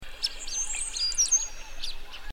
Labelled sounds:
Brown-headed Cowbird (Molothrus ater)
- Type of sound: call
- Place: 3 km south of Fishing Lake, SK, Canada
- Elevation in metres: 3
- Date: 2013-05-19 06:31